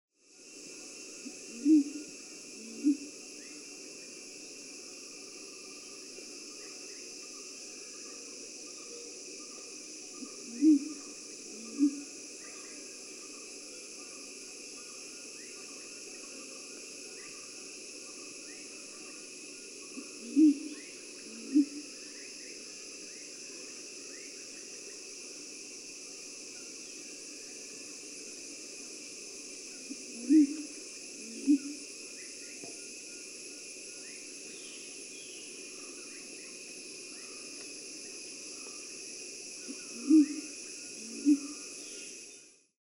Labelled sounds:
Malabar Imperial Pigeon (Ducula cuprea)